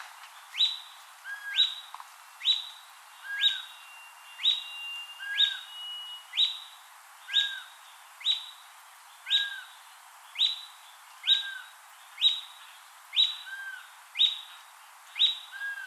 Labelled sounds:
Olivaceous Woodcreeper (Sittasomus griseicapillus)
- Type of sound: call
- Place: Itatiaia National Park - Agulhas Negras road, Brazil
- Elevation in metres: 1800
- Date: 2015-12-17 11:00